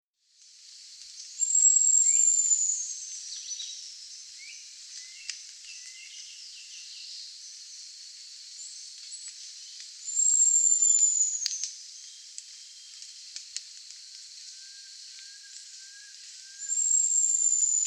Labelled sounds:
Rufous-backed Stipplethroat (Epinecrophylla haematonota)
- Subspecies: haematonota